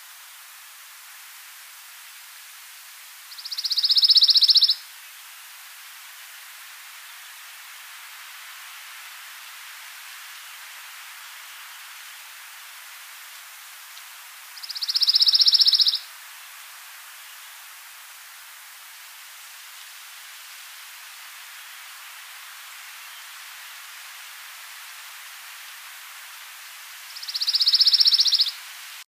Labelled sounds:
Pine Warbler (Setophaga pinus)
- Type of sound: song